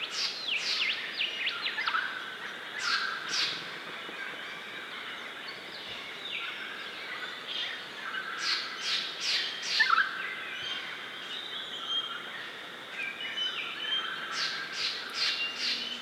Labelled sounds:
White-naped Honeyeater (Melithreptus lunatus)
- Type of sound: call